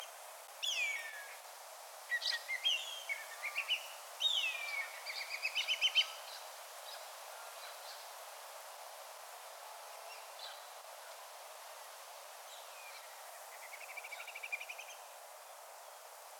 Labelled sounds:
Whistling Kite (Haliastur sphenurus)
- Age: adult
- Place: Thomsons Lake Nature Reserve, Beeliar, City of Cockburn, Western Australia, Australia
- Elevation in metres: 10
- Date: 2023-02-26 07:30
- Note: High-pass filter run in Audacity (600Hz;48dB roll-off)